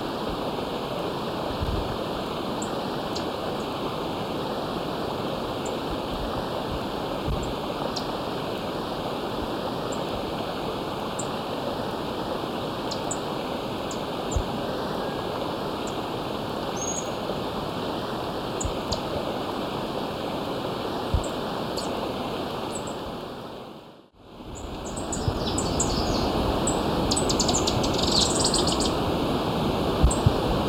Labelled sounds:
Ashy-throated Bush Tanager (Chlorospingus canigularis)